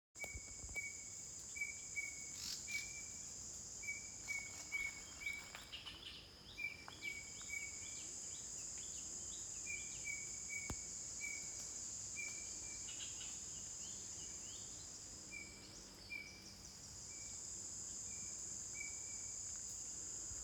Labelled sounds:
Grey-headed Robin (Heteromyias cinereifrons)
- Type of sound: call
- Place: Paluma, Townsville City, Queensland, Australia
- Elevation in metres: 900
- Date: 2023-12-05 11:30